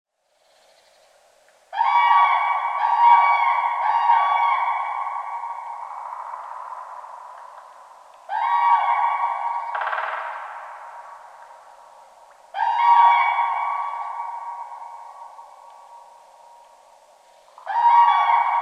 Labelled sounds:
Common Crane (Grus grus)
- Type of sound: duet, flight call, song
- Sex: female, male
- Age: adult
- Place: Gmina Stary Brus (near Kołacze), Powiat włodawski, Lubelskie, Poland
- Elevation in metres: 160
- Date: 2021-03-18 12:00